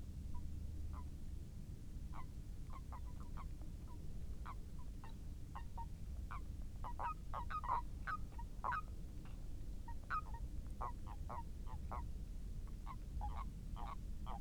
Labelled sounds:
Common Toad (Bufo bufo)
- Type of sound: advertisement call